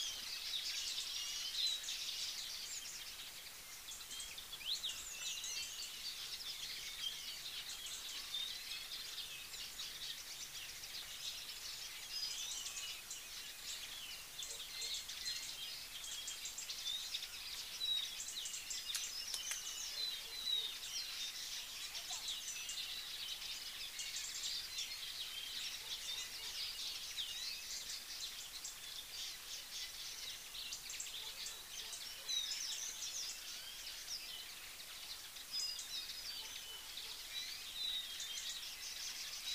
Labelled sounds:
Common Linnet (Linaria cannabina)